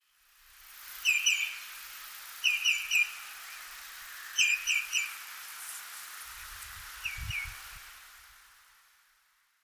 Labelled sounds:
Common Greenshank (Tringa nebularia)
- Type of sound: flight call
- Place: Cotswold District (near Cirencester), Gloucestershire, England, United Kingdom
- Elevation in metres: 80
- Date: 2014-08-30 11:30